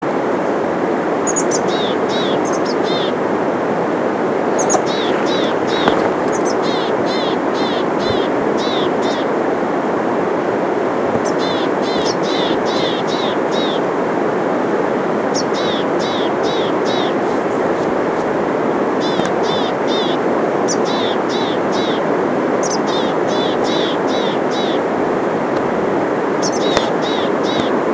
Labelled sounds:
Grey-headed Chickadee (Poecile cinctus)
- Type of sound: call
- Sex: female, male
- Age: adult
- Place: Momskiy Natsional'nyy Ulus, Sakha Republic, Russian Federation
- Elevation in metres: 900
- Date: 2021-06-25 10:30